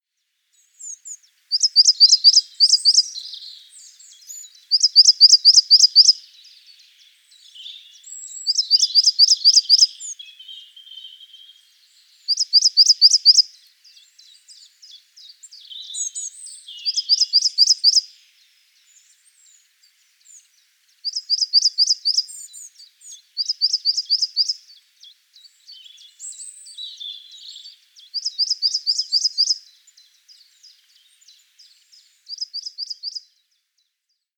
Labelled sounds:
Coal Tit (Periparus ater)
- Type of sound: song
- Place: Levanger, Nord-Trøndelag, Norway
- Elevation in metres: 100
- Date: 2015-07-06 06:00